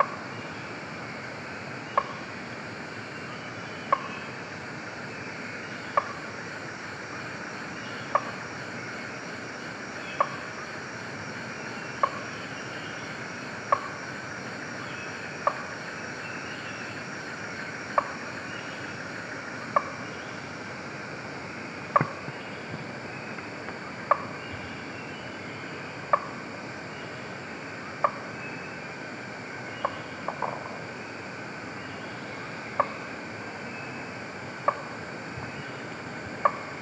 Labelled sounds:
Red-billed Malkoha (Zanclostomus javanicus)
- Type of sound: song